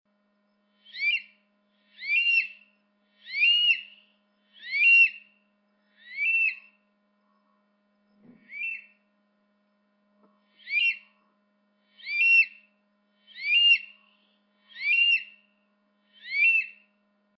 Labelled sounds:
Black Eagle (Ictinaetus malaiensis)
- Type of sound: begging call, call
- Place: Taoyuan District, Kaohsiung City, Taiwan
- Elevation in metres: 1600
- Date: 2014-11-06 09:00